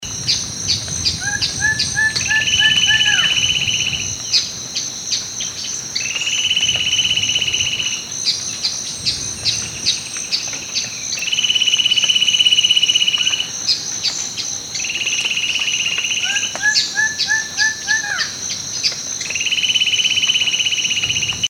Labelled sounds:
Plain-winged Antshrike (Thamnophilus schistaceus)
- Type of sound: song
- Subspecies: capitalis
- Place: Pastaza: Canelos, Ecuador
- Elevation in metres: 500
- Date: 1996-09-20